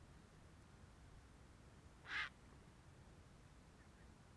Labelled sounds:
Grey Heron (Ardea cinerea)
- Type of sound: call
- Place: Gmina Rydzyna (near Dąbcze), leszczyński, wielkopolskie, Poland
- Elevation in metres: 90
- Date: 2019-08-17 23:59